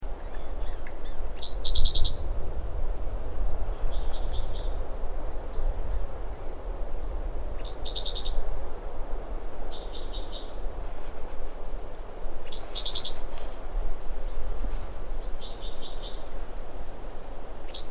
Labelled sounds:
Spotted Towhee (Pipilo maculatus)
- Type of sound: song
- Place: Yellowjacket Pass Relay Station, San Juan NF (near Bayfield), Archuleta County, Colorado, United States
- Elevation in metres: 2500
- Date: 2014-06-20 18:40